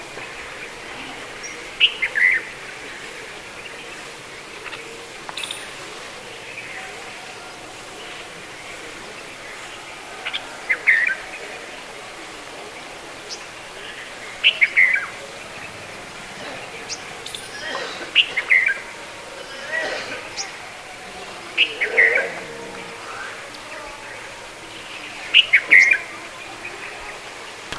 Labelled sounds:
Red-vented Bulbul (Pycnonotus cafer)
- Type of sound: call, song
- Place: Mt Abu, Rajasthan, India
- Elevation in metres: 1300
- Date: 2016-01-18 10:00